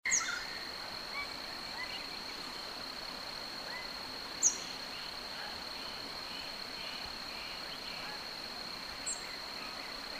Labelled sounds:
Mountain Myzomela (Myzomela adolphinae)
- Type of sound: c alls
- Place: Kama Village (Anji Valley) nr Mt Hagen Enga province, Papua New Guinea
- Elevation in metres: 1500
- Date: 2009-07-29 09:30